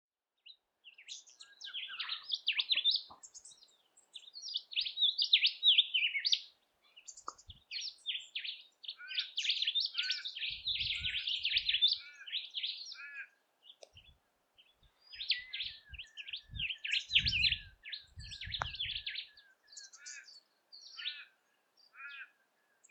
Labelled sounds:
Rufous Whistler (Pachycephala rufiventris)
- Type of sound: song
- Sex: male
- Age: adult
- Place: Monarto Woodlands, The Rural City of Murray Bridge, South Australia, Australia
- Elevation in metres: 200
- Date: 2020-10-17 09:09
- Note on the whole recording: 2 male birds interacting in the presence of a single female, that eventually lead to aggressive fighting. Birds were flying from left to right in front of the recorder between calls. Amplification Peak -3.0dB 300Hz, High Pass Filter 12dB 300Hz, Noise Reduction 12dB 300Hz